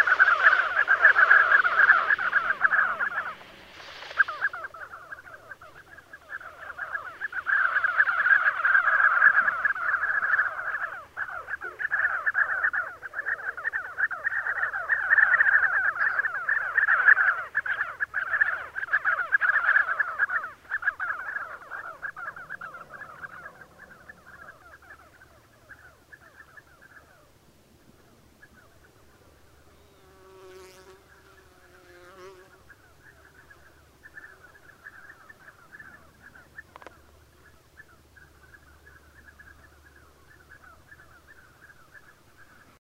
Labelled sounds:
Spotted Sandgrouse (Pterocles senegallus)